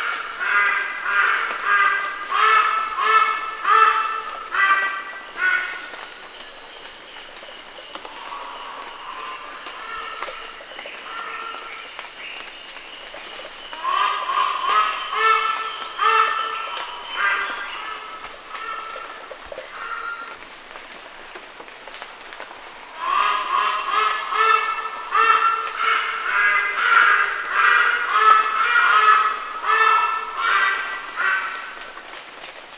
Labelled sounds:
Black-billed Brushturkey (Talegalla fuscirostris)